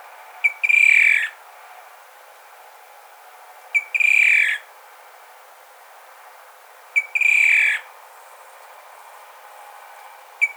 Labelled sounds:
Chachapoya Antpitta (Grallaria gravesi)
- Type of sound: song
- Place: Las Palmas, Amazonas, Peru
- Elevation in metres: 3200
- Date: 2023-11-30 07:00